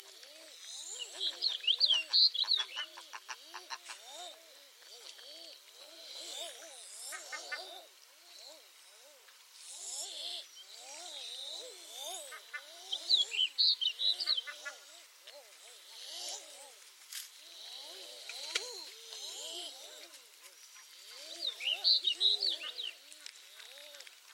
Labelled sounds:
Snow Bunting (Plectrophenax nivalis)
- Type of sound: song
- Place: Longyearbyen, Svalbard, Norway
- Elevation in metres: 20
- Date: 2014-06-01 06:00